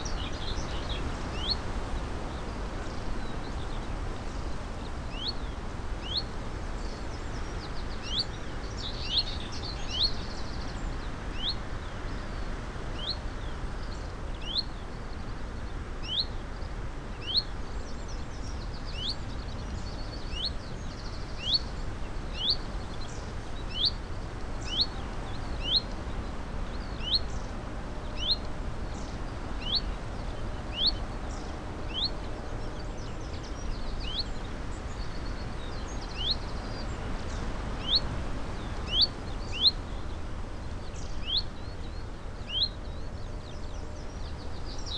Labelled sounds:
Common Chiffchaff (Phylloscopus collybita)